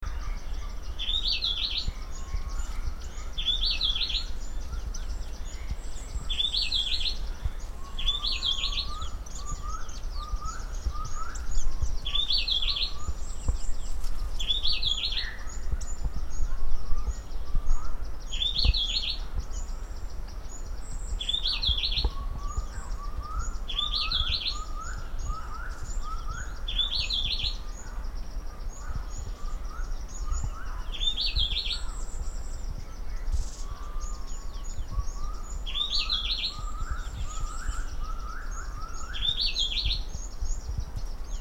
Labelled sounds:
Mishmi Wren-Babbler (Spelaeornis badeigularis)
- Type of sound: song
- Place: Arunachal Pradesh, India
- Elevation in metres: 2500
- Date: 2015-03-03 05:03
- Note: no filtering